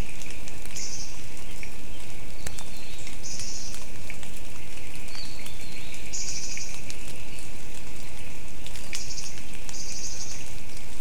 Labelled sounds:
Black-and-orange Flycatcher (Ficedula nigrorufa)
- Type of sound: call